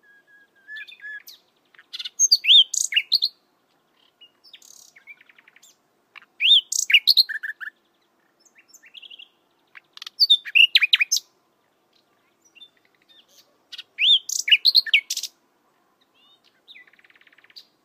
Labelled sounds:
Common Nightingale (Luscinia megarhynchos)
- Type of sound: aberrant